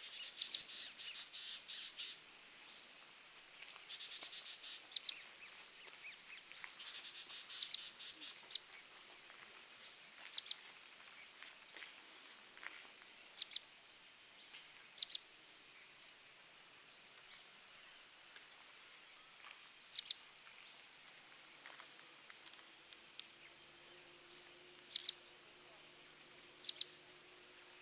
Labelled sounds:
Velvet-fronted Nuthatch (Sitta frontalis)
- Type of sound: call